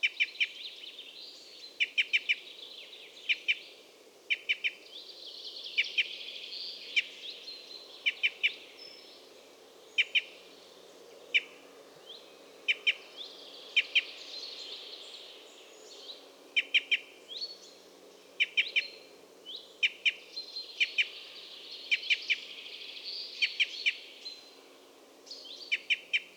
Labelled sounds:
Red Crossbill (Loxia curvirostra)